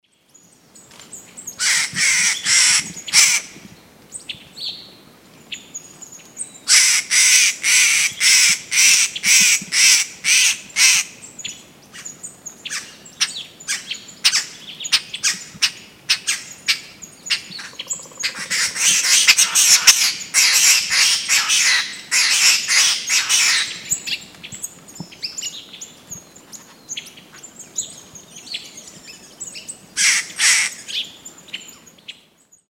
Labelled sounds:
Fasciated Wren (Campylorhynchus fasciatus)
- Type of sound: call, song
- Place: Reserva Natural La Ceiba (Zapotillo - Loja) Cabeza de Toro, Ecuador
- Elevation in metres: 460
- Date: 2014-09-04 07:30